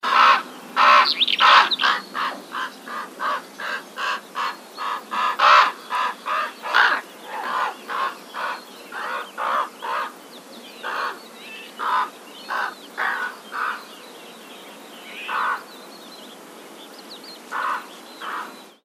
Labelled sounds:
Northern Raven (Corvus corax)
- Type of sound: call
- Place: Ipsilou Monastery, Greece
- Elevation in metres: 320
- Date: 2014-04-23 10:00